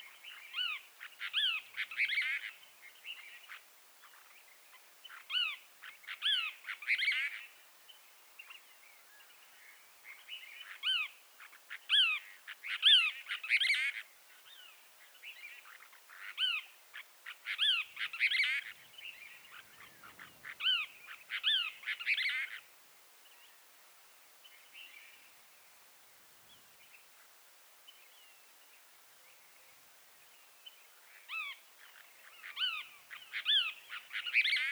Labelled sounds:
Cassin's Kingbird (Tyrannus vociferans)
- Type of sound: dawn song